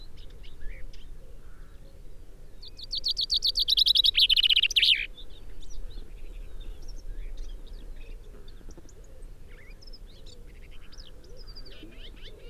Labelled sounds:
Common Chaffinch (Fringilla coelebs)
- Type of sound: call, song
- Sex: male
- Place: Ryedale District (near Helperthorpe), North Yorkshire, England, United Kingdom
- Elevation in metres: 80
- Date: 2013-05-04 05:46
- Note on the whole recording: Chaffinch song ... not filtered ... parabolic ... windy